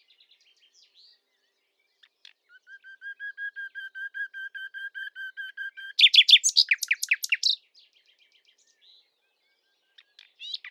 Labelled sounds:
Common Nightingale (Luscinia megarhynchos)
- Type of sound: song